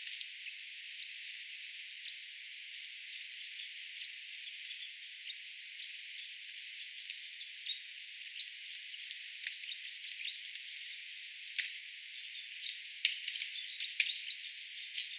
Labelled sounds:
Red Crossbill (Loxia curvirostra)
- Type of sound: song